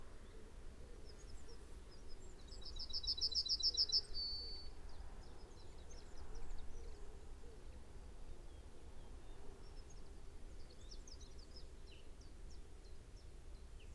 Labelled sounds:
Yellowhammer (Emberiza citrinella)
- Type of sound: song
- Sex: male
- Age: adult
- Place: Ryedale District, (near West Lutton), North Yorkshire, England, United Kingdom
- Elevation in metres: 100
- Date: 2021-07-27 07:12